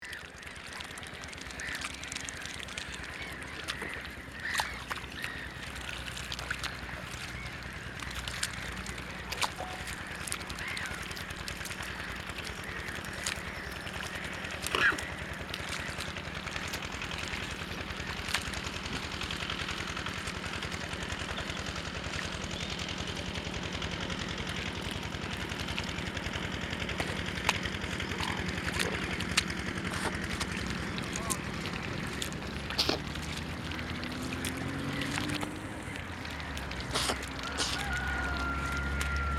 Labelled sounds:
Mute Swan (Cygnus olor)
- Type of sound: call
- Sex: female, male
- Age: adult
- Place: Medyn, Pidvolochys'kyi district, Ternopil's'ka oblast, Ukraine
- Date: 2021-04-18 17:50